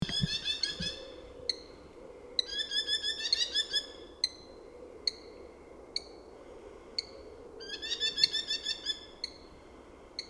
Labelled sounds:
Eurasian Hobby (Falco subbuteo)
- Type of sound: alarm call
- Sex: female, male
- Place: Brumunddal, Langodden, Furnesfjorden, Norway
- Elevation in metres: 145
- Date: 2012-05-18